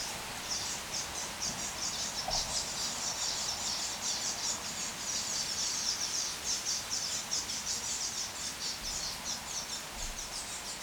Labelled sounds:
Common Waxbill (Estrilda astrild)